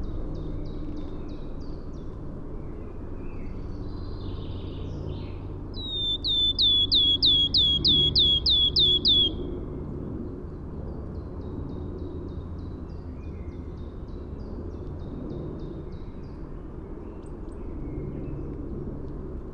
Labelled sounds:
Wood Warbler (Phylloscopus sibilatrix)
- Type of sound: song